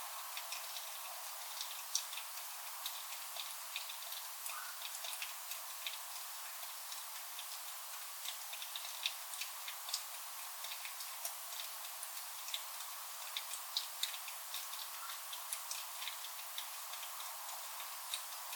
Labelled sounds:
Black-crowned Night Heron (Nycticorax nycticorax)
- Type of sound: nocturnal flight call